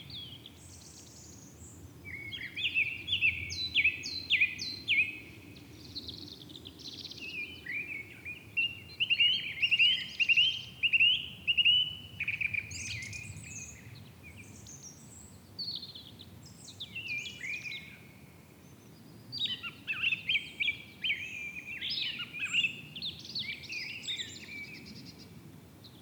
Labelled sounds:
Song Thrush (Turdus philomelos)
- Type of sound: song